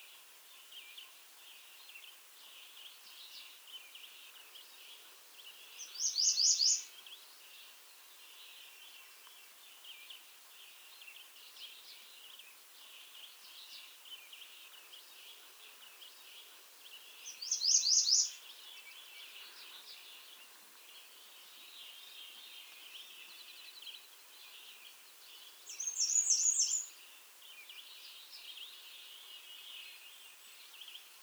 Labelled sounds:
American Redstart (Setophaga ruticilla)
- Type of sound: song